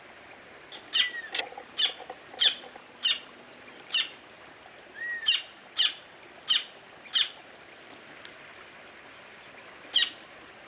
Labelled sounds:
Campo Flicker (Colaptes campestris)
- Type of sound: alarm call
- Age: adult
- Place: Taquaral de Goiás, Taquaral de Goiás, Goiás, Brazil
- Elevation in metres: 750
- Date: 2022-11-15 7:43
- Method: in the hand